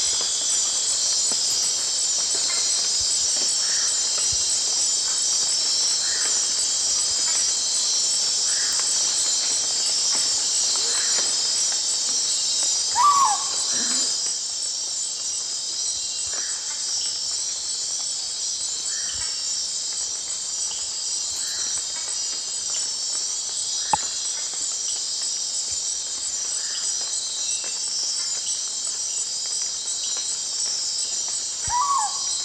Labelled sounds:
Spectacled Owl (Pulsatrix perspicillata)
- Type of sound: call